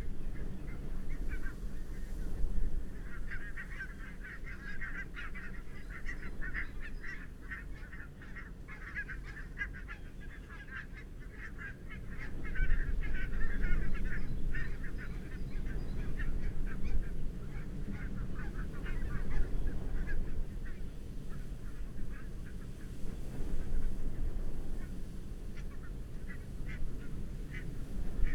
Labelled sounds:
Barnacle Goose (Branta leucopsis)